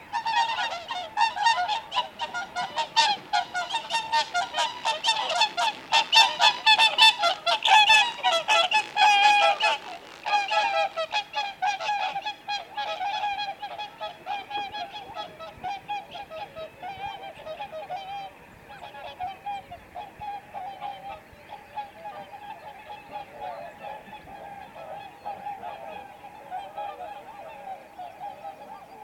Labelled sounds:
Whooper Swan (Cygnus cygnus)
- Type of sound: flight call
- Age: adult
- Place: Gmina Rydzyna (near Tarnowa Łąka), Leszno County, Greater Poland Voivodeship, Poland
- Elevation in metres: 80
- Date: 2022-02-26 09:02
- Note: Flooded meadows in a small river valley. The call of the flock of ca. 20 adults flying above the recordist. On the water ca. 240 birds. No edit